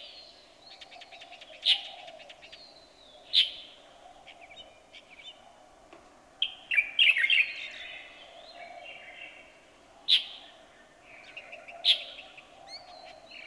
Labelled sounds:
Light-vented Bulbul (Pycnonotus sinensis)